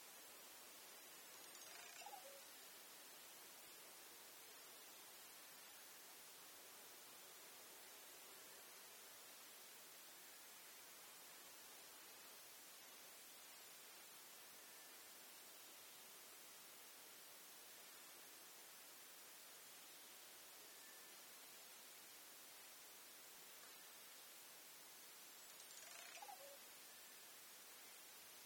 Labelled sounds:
Olive Oropendola (Psarocolius bifasciatus)
- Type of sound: song
- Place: Jaci Paraná, Rondônia, Brazil
- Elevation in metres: 120
- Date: 2022-03-30 17:18
- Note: Terra firme rain forest with extensive bamboo